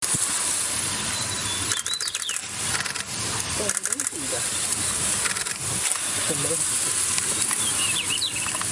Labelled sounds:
Jerdon's Bush Chat (Saxicola jerdoni)
- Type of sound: call
- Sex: male
- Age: adult
- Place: Nyaungshwe (near Intha), Taunggyi, Shan, Myanmar
- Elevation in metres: 900
- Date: 2017-11-10 13:00